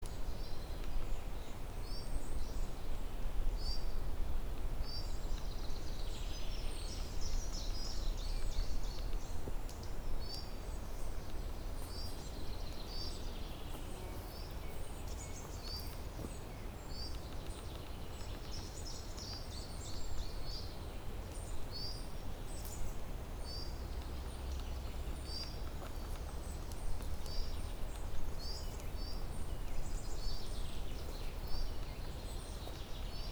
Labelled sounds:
Semicollared Flycatcher (Ficedula semitorquata)
- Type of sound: call
- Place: Sym, Astara, Azerbaijan
- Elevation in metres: 500
- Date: 2019-04-15 15:30